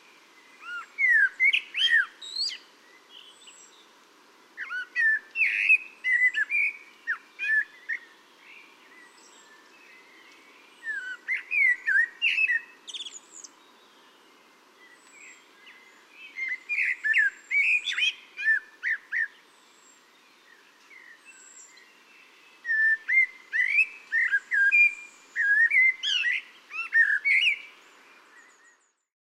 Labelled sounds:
Common Blackbird (Turdus merula)
- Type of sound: song